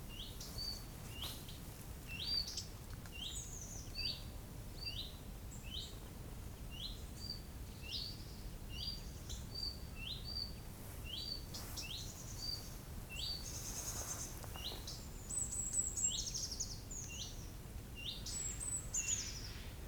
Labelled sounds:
Common Redstart (Phoenicurus phoenicurus)
- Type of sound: call